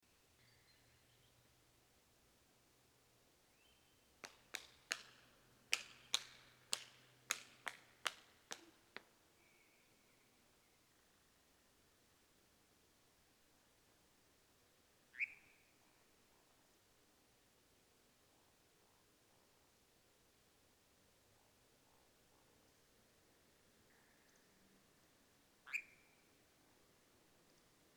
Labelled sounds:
European Nightjar (Caprimulgus europaeus)
- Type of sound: call, song
- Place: Mohemmet, Skallhult, Brevik Västergötland, Sweden
- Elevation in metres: 200
- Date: 2015-06-26 22:46